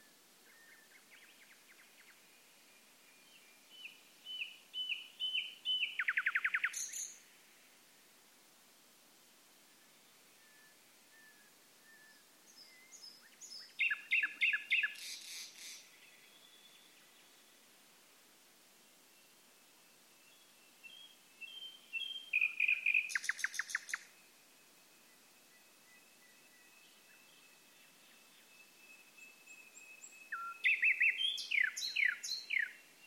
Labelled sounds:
Common Nightingale (Luscinia megarhynchos)
- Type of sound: song